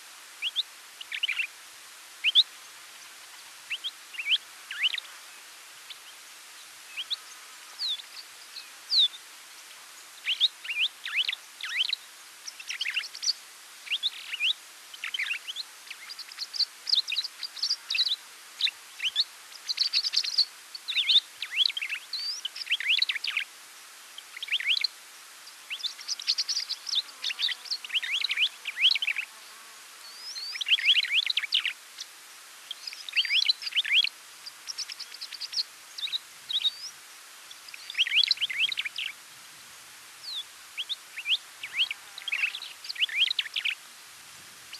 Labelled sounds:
Tawny-headed Swallow (Alopochelidon fucata)